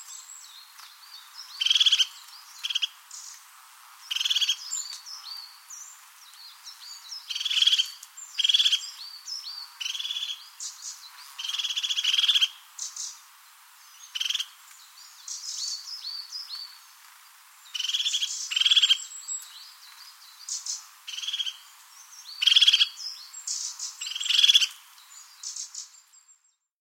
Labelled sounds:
European Crested Tit (Lophophanes cristatus)
- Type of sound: call